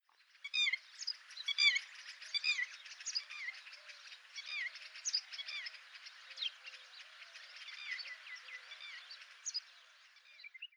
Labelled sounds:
Red-wattled Lapwing (Vanellus indicus)
- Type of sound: call
- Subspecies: aigneri
- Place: United Arab Emirates, Dubai, Mushrif National Park
- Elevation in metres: 30
- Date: 2019-02-27 09:57